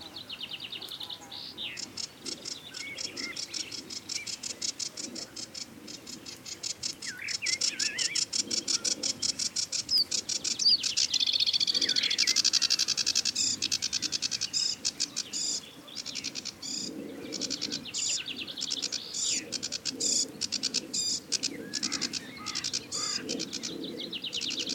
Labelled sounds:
Sedge Warbler (Acrocephalus schoenobaenus)
- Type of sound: song